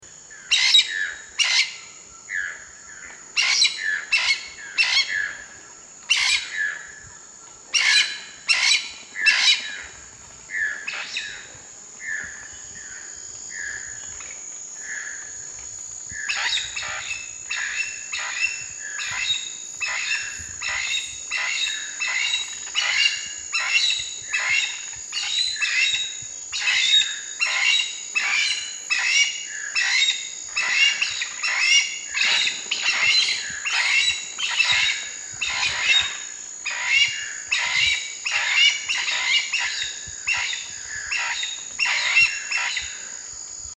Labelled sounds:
Chestnut-eared Aracari (Pteroglossus castanotis)
- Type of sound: call, song
- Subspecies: castanotis
- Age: adult
- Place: Careiro, Amazonas, Brazil
- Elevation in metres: 20
- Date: 2020-07-10 06:30